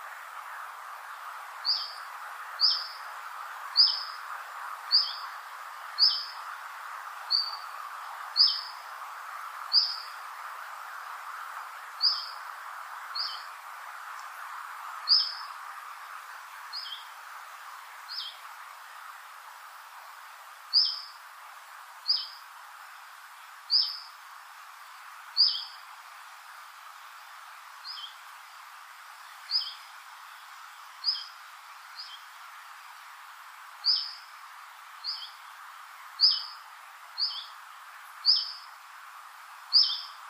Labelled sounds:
Common Chiffchaff (Phylloscopus collybita)
- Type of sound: call